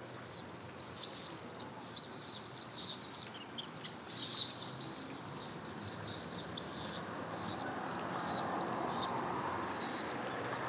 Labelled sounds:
Pallid Swift (Apus pallidus)
- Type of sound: flight call